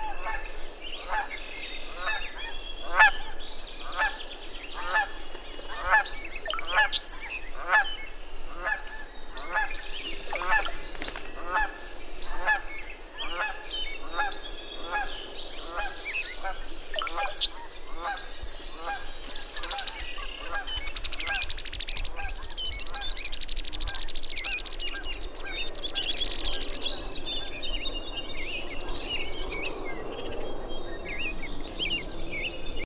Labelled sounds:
Brown-headed Cowbird (Molothrus ater)